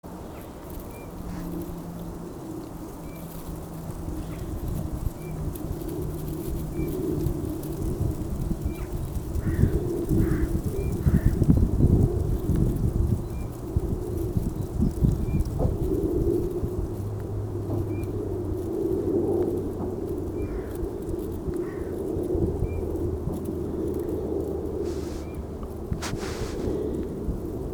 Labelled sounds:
Eurasian Bullfinch (Pyrrhula pyrrhula)
- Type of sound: call
- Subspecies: ssp
- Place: Botanicheskiy sad (near Cheboksary), Gorod Cheboksary, Chuvashia Republic, Russian Federation
- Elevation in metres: 180
- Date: 2019-01-31 09:30